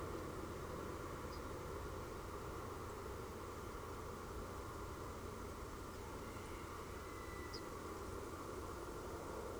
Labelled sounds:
Yellowhammer (Emberiza citrinella)
- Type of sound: nocturnal flight call
- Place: Guerfand, Saône-et-Loire, Bourgogne-Franche-Comté, France
- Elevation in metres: 200
- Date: 2021-10-22 07:02